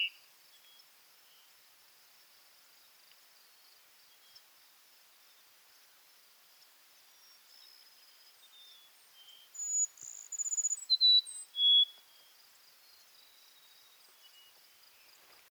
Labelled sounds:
Cassin's Sparrow (Peucaea cassinii)
- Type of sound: song